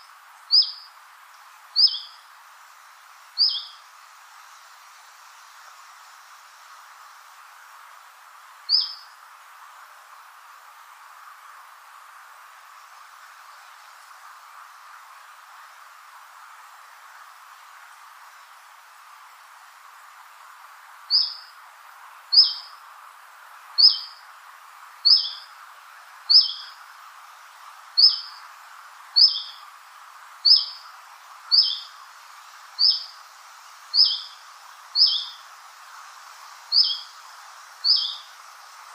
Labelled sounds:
Common Chiffchaff (Phylloscopus collybita)
- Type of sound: call